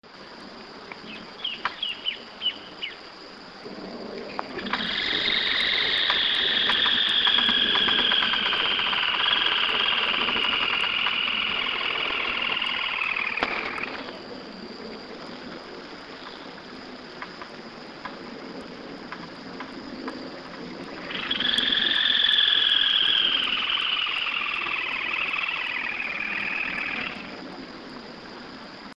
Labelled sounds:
Rufous-sided Crake (Laterallus melanophaius)
- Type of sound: song
- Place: Sitio Veravinha, Juquitiba, São Paulo, Brazil
- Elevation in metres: 575
- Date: 2009-03-10 15:00
- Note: noises of the bamboo